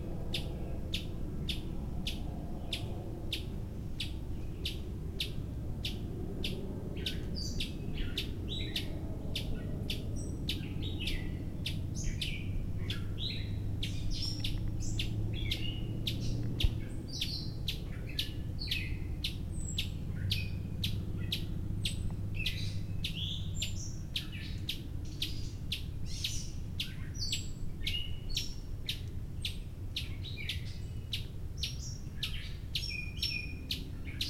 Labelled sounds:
Ovenbird (Seiurus aurocapilla)
- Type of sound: alarm call
- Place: Marsh Creek State Park, Chester, Pennsylvania, United States
- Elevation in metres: 120
- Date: 2013-07-07 08:30
- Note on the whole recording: Extremely agitated Ovenbird perched about 7 feet up in a tree. After recording, I saw the bird feed a fledgling that had been hidden in the foliage. Habitat: Mature deciduous forest